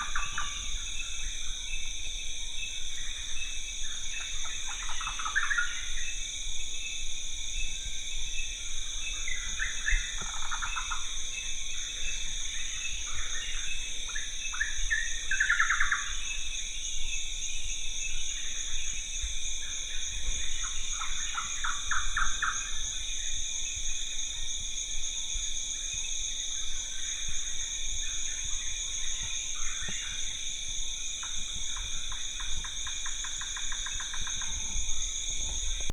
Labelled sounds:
Western Nicator (Nicator chloris)
- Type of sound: call